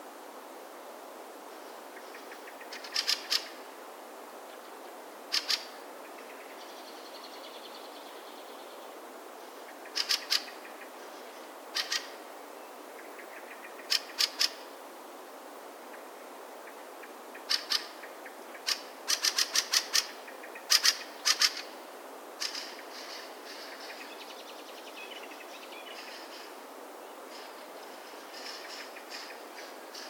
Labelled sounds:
Fieldfare (Turdus pilaris)
- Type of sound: call